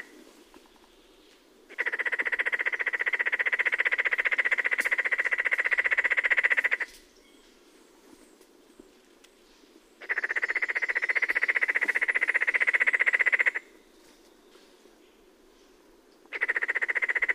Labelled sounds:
Red-fronted Coua (Coua reynaudii)
- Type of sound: call